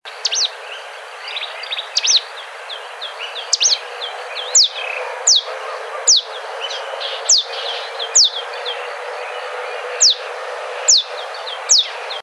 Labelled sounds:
Rufescent Prinia (Prinia rufescens)
- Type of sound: song
- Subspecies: dalatensis
- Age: adult
- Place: Gung Ré, Di Linh District, Lam Dong, Vietnam
- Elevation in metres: 1000
- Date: 2023-03-20 06:00